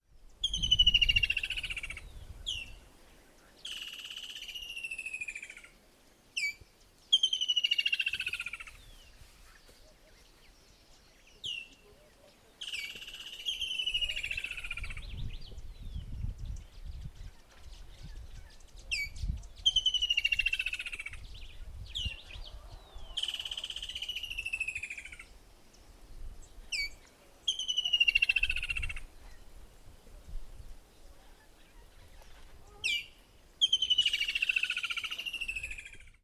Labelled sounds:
Woodland Kingfisher (Halcyon senegalensis)
- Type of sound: call
- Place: Satara Camp, Kruger National Park (near Kruger Park), Ehlanzeni, Mpumalanga, South Africa
- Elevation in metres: 280
- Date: 2017-04-01 13:30
- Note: Pair calling to each other in dense bushveld on edge of camp